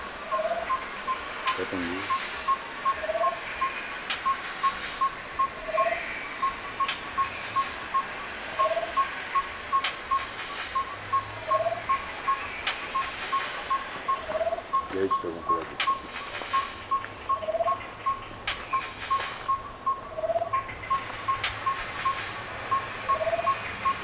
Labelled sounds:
Lühder's Bushshrike (Laniarius luehderi)
- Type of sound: call, song
- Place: Buhoma, Bwindi Impenetrable Forest, Uganda
- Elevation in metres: 1500
- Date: 2018-07-17 00:00